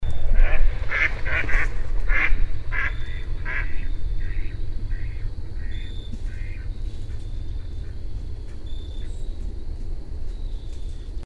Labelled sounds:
Mallard (Anas platyrhynchos)
- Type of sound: call
- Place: Oxford, Lafayette County, Mississippi, United States
- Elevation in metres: 90
- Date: 2015-11-20 17:30
- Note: Natural sound. Two birds flushed by my approach. State waterfowl refuge along the margins of USACE flood control reservoir. Strip along the lake margins ~1km wide of moist soil grassland with mix of forbs, native warm season grasses (Andropogon, Schyzachyrium, Eragrostis, Aristida, etc.), and some sparse woody vegetation (Cephalanthus, Quercus saplings, etc.) bounded by oak hickory forest and, in places, pine plantation. Three or four shallow waterfowl impoundments partially flooded in the winter. No edits. Fostex FR-2 digital recorder with Sennheiser microphone and Telinga pro 22" parabolic reflector